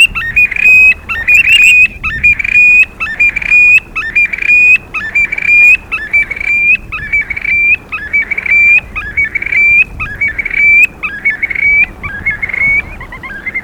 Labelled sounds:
Terek Sandpiper (Xenus cinereus)